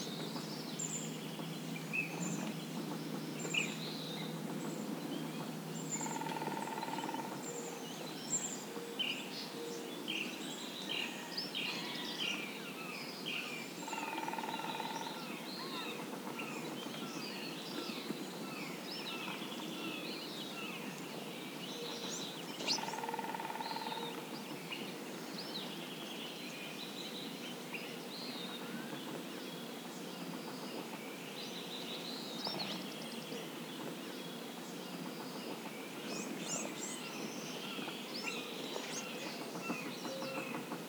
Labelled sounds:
Bewick's Wren (Thryomanes bewickii)